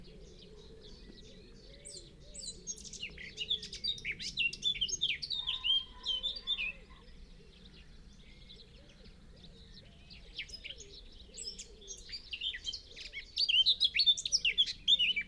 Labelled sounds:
Eurasian Blackcap (Sylvia atricapilla)
- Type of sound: song
- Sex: male
- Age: adult
- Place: Ryedale District (near West Lutton), North Yorkshire, England, United Kingdom
- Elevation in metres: 100
- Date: 2021-05-02 06:20